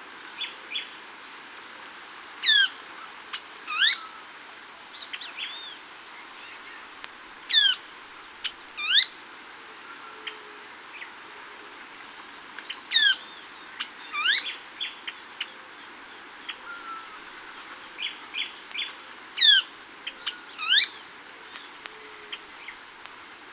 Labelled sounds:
White-lored Spinetail (Synallaxis albilora)
- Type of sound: song